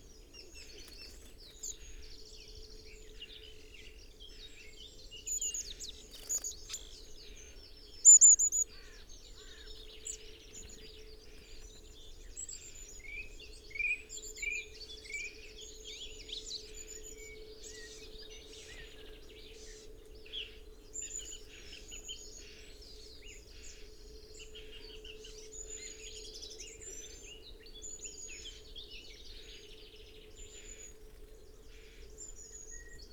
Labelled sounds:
Long-tailed Tit (Aegithalos caudatus)
- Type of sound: call